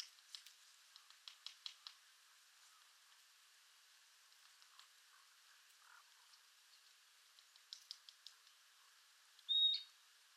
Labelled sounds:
Northern Beardless Tyrannulet (Camptostoma imberbe)
- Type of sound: call